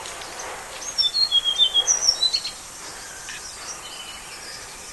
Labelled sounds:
Tickell's Blue Flycatcher (Cyornis tickelliae)
- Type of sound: song
- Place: Kalavande, Chiplun, India
- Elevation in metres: 130
- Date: 2011-05-01 10:10